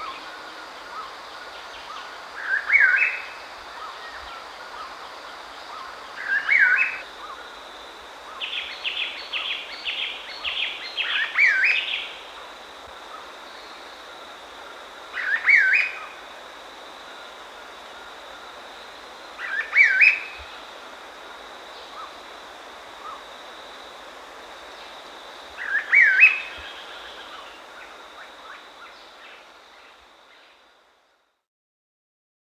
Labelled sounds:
Silver-eared Laughingthrush (Trochalopteron melanostigma)
- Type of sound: song